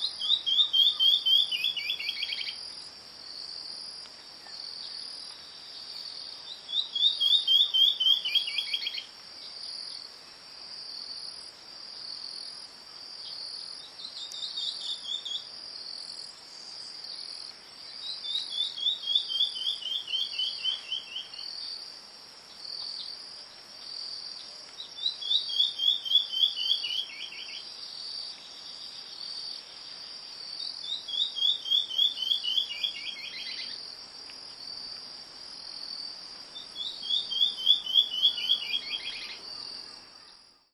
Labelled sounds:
Dusky Leaftosser (Sclerurus obscurior)